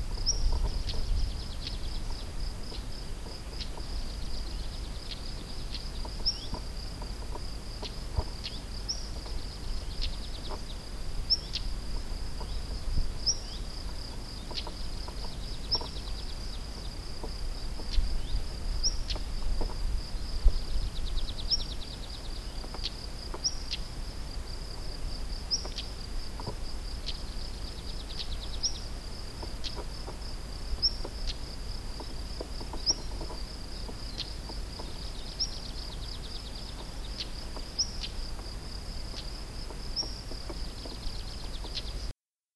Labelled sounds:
European Stonechat (Saxicola rubicola)
- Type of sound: alarm call